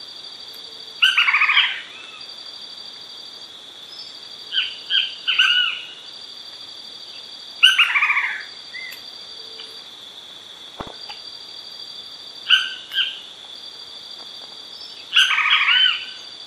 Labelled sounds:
Lineated Woodpecker (Dryocopus lineatus)
- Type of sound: song